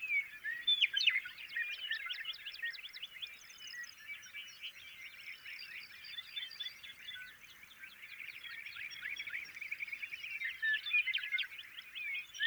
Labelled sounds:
Lark Bunting (Calamospiza melanocorys)
- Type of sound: song